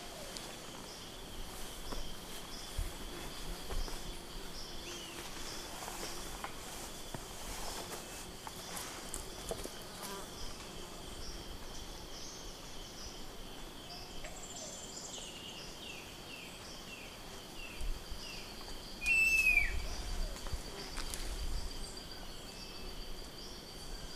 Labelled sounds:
Scaled Fruiteater (Ampelioides tschudii)
- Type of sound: song